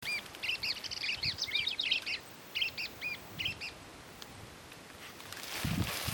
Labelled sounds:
Lesser Wagtail-Tyrant (Stigmatura napensis)
- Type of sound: song
- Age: adult
- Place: Boa Nova, Bahia, Brazil
- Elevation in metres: 750
- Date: 2013-07-17 08:00